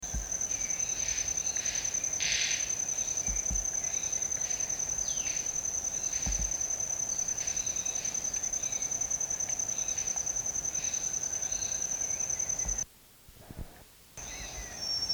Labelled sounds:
Golden-collared Manakin (Manacus vitellinus)
- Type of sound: song
- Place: Valle del Cauca; Alto Anchicaya, Colombia
- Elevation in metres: 600
- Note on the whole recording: Previously published on AVoCet as AV9206. Certainty: 100%. ID determined by: not specifically indicated; recordist normally sees birds recorded and indicates if any question; matches knowns. GPS: estimate from Google Earth. mechanical